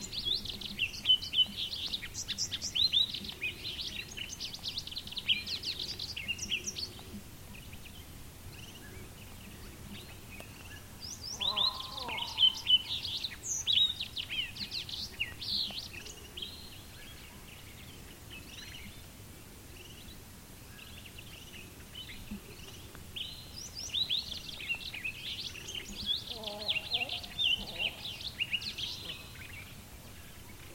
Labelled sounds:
Brimstone Canary (Crithagra sulphurata)
- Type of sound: song
- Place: Port Alfred, Western District, Eastern Cape, South Africa
- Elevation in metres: 10
- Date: 2016-06-12 09:00
- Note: Bird seen singing from the top of a large bush in the early morning on a cold winter's morning